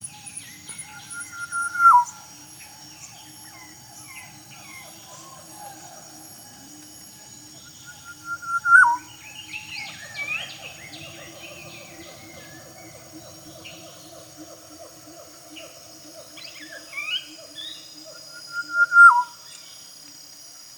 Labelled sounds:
Dark-throated Oriole (Oriolus xanthonotus)
- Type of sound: song
- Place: Way Kambas NP, Lampung, Sumatra, Indonesia
- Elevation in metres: 50
- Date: 2009-09-13